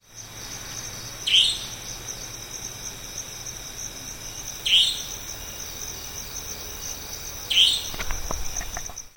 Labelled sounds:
Savanna Nightjar (Caprimulgus affinis)
- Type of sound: song
- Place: Baluran National Park, Java, Indonesia
- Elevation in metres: 50